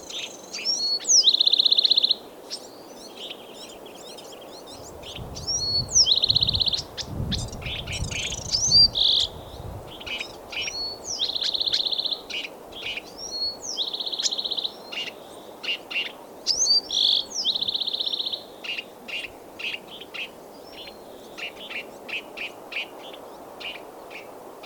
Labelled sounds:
Bewick's Wren (Thryomanes bewickii)